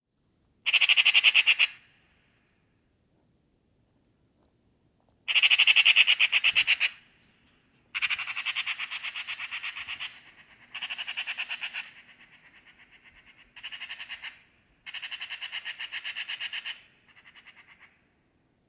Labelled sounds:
Eurasian Magpie (Pica pica)
- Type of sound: call
- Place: Sjulsmark, Västerbottens län, Sweden
- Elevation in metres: 90
- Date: 2019-02-21 07:00